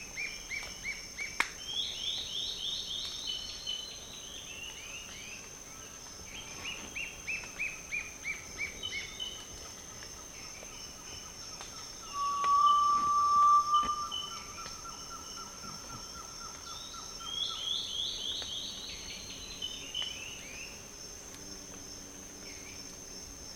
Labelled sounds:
White-cheeked Antbird (Gymnopithys leucaspis)